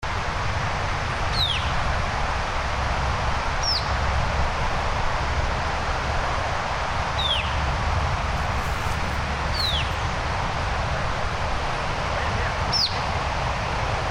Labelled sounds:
White-capped Tanager (Sericossypha albocristata)
- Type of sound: call
- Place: Cachiyacu. Sector de Yangana, Ecuador
- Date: 2019-07-28 15:30
- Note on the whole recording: Ladera Occidental. Observado en Sector de Cachiyacu - Yangana. Parte baja